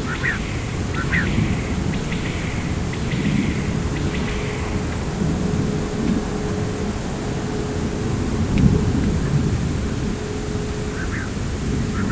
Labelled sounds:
Common Quail (Coturnix coturnix)
- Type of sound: song